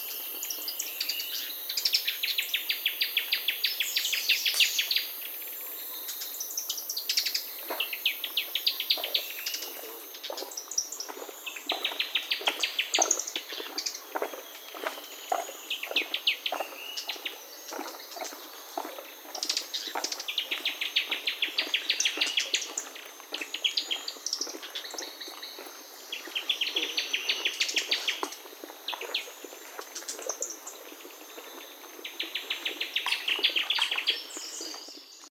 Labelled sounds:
Common Newtonia (Newtonia brunneicauda)